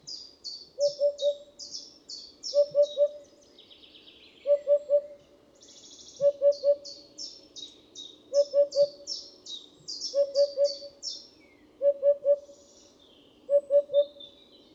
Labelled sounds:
Eurasian Hoopoe (Upupa epops)
- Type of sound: call, raspy call, song
- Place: Fontainebleau, Seine-et-Marne, Île-de-France, France
- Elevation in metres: 130
- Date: 2020-05-18 06:00